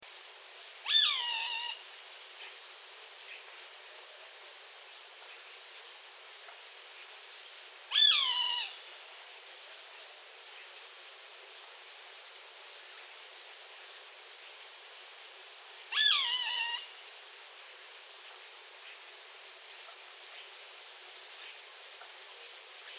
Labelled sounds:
Roadside Hawk (Rupornis magnirostris)
- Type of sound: call
- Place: Reserva Ecológica dos Petroleiros, Tinguá, Nova Iguaçu, RJ, Brazil
- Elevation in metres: 90
- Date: 2016-06-16 13:30
- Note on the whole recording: Spontaneous call. Reserva Ecologica dos Petroleiros, Tinguá